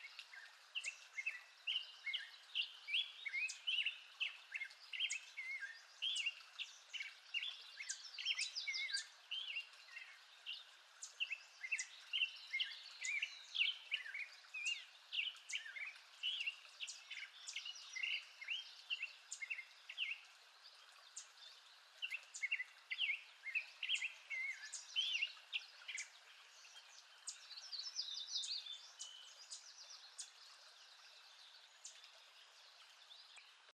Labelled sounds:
Black-headed Grosbeak (Pheucticus melanocephalus)
- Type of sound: song